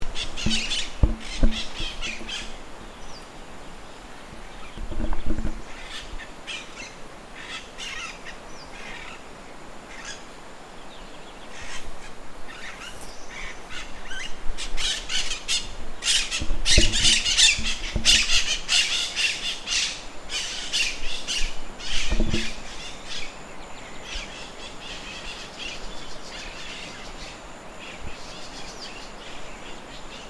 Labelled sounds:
Scarlet-fronted Parakeet (Psittacara wagleri)
- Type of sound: song
- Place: Liborina, Antioquia, Colombia
- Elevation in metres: 440
- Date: 2017-06-19 07:30
- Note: A flock ( 8 individuals) flying across Cauca river and feeding on fruiting trees at intervals of 20 min between trees. Recording distance was 20 meters